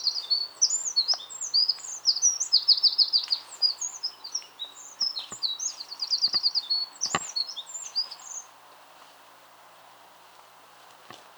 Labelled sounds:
Eurasian Wren (Troglodytes troglodytes)
- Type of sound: song